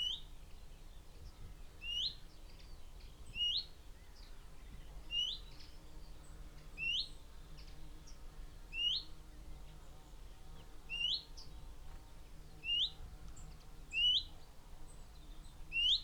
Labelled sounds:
Willow Warbler (Phylloscopus trochilus)